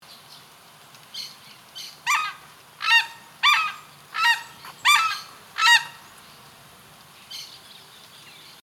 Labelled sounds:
Southern Screamer (Chauna torquata)
- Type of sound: call
- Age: adult
- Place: Porto Jofre, Poconé, Mato Grosso, Brazil
- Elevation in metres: 110
- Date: 2023-09-18 12:30
- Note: Flying around large wetland, about 30m away